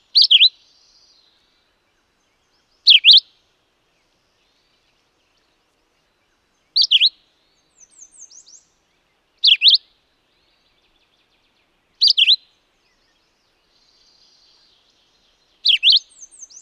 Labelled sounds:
Philadelphia Vireo (Vireo philadelphicus)
- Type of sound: song